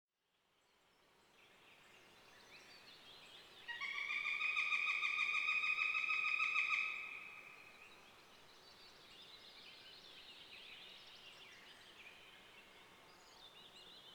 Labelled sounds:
Northern Goshawk (Accipiter gentilis)
- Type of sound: call
- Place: Sätra, Undenäs, Västergötland, Sweden
- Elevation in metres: 110
- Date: 2016-06-25 00:00
- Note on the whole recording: Recorded at nest with deployed microphone Telinga SSM. The recording was made at the same time with XC347579 - XC347584